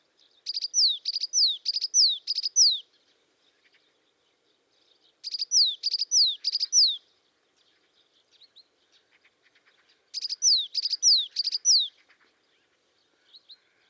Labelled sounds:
Azure Tit (Cyanistes cyanus)
- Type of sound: song
- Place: Ivolginsky District, Buryatiya Republits, Russian Federation
- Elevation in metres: 500
- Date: 2019-06-24 06:00